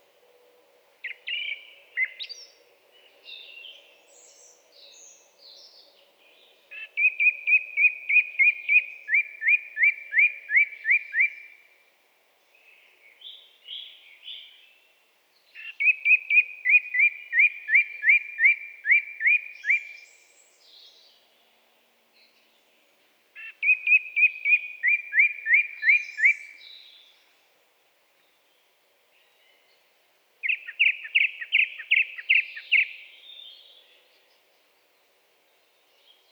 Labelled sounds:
Song Thrush (Turdus philomelos)
- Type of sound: song